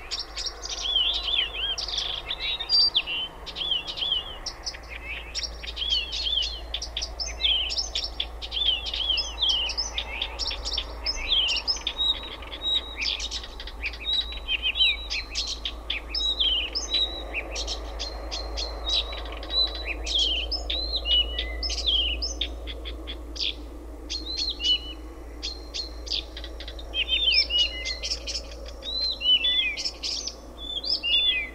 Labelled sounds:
Blyth's Reed Warbler (Acrocephalus dumetorum)